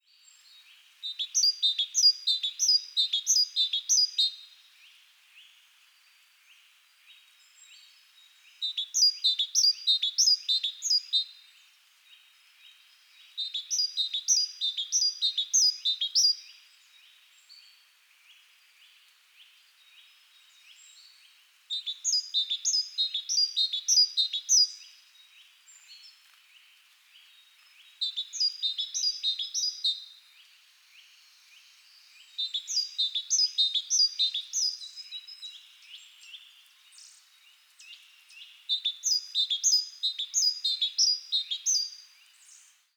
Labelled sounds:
Great Tit (Parus major)
- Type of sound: song
- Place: Gießen (near Hungen), Gießen, Hessen, Germany
- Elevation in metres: 240
- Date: 2021-02-28 14:00